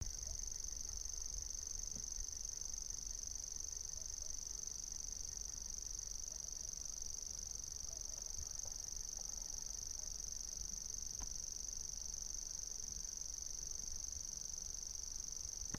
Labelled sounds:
Common Grasshopper Warbler (Locustella naevia)
- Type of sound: song
- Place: Gmina Żytno (near Wąsosz), Radomsko County, Łódź Voivodeship, Poland
- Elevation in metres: 20
- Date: 2019-05-20 21:00